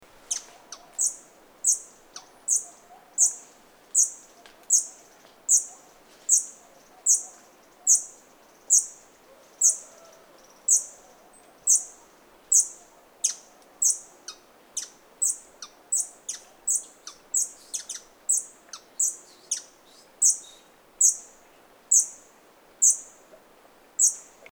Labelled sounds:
Violet Sabrewing (Campylopterus hemileucurus)
- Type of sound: call
- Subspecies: hemileucurus
- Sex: male
- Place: Rancho San Francisco, above La Concordia, Chiapas, Mexico
- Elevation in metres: 1700
- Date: 2015-03-15 10:40
- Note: Same individual as XC256670, calling from fairly concealed perch about 1.5m off the ground in dense vegetation of a forest clearing